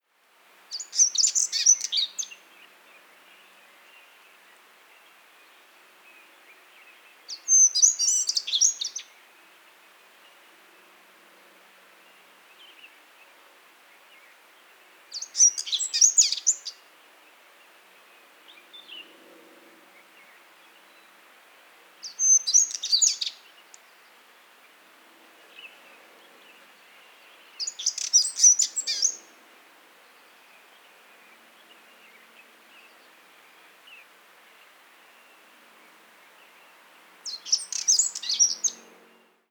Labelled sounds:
Reunion Stonechat (Saxicola tectes)
- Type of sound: song
- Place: Roche Merveilleuse, Cilaos, Reunion Island, France
- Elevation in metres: 1400
- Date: 2017-09-29 09:55